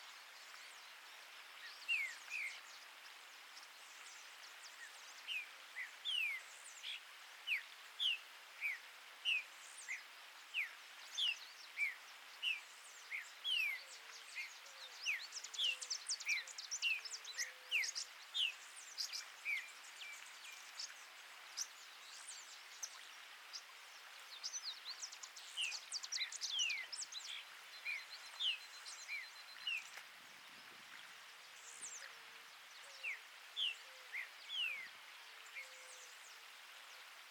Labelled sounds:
Streaked Saltator (Saltator striatipectus)
- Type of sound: song
- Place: Lurín, Provincia de Lima, Lima Region, Peru
- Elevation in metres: 20
- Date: 2017-01-21 10:30